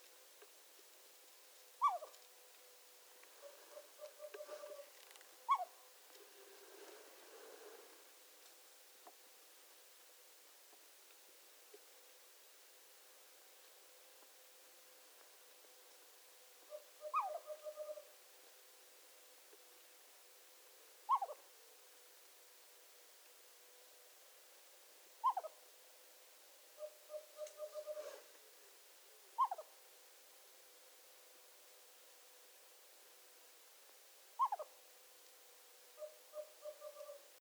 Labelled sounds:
Western Screech Owl (Megascops kennicottii)